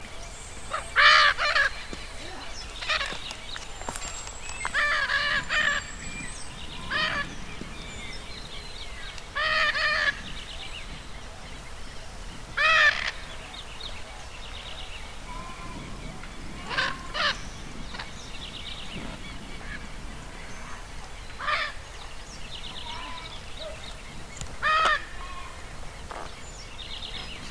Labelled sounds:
Lear's Macaw (Anodorhynchus leari)
- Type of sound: call
- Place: West of Jeremoabo, Bahia, Brazil
- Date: 2004-01-25 08:00
- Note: ID certainty 100%. (Archiv. tape 301 side A track 45 seq. A)